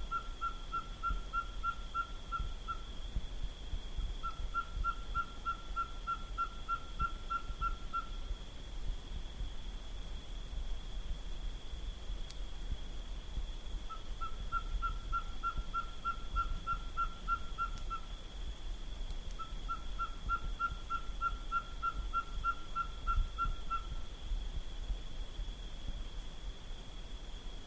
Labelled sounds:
Ferruginous Pygmy Owl (Glaucidium brasilianum)
- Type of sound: song